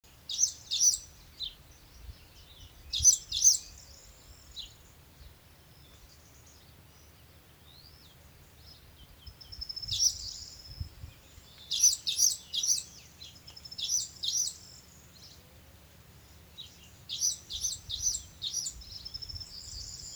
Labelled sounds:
Spanish Sparrow (Passer hispaniolensis)
- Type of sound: call
- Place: Vermiosa, Figueira de Castelo Rodrigo, Guarda, Portugal
- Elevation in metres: 700
- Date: 2018-07-08 07:00